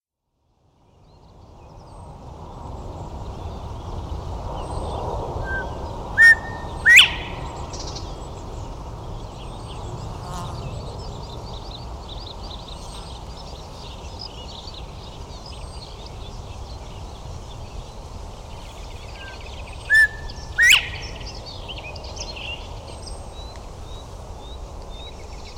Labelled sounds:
Northern Bobwhite (Colinus virginianus)
- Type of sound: song
- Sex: male
- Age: adult
- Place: Lonate Pozzolo, Provincia di Varese, Lombardia, Italy
- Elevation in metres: 190
- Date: 2021-05-16 10:32